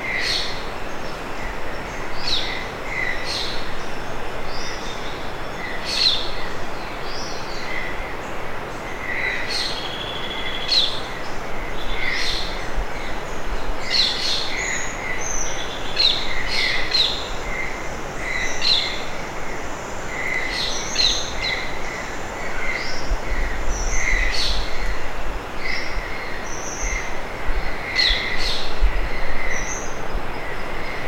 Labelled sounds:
Plain Parakeet (Brotogeris tirica)
- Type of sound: call